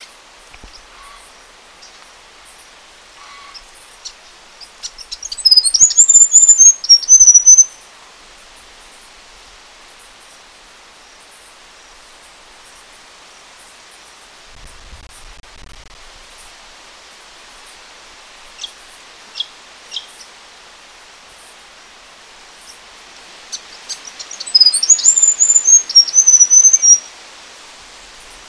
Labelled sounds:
Grey Fantail (Rhipidura albiscapa)
- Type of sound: song
- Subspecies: preissi
- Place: Lake Seppings, City of Albany, Western Australia, Australia
- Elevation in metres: 0
- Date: 2021-12-07 17:00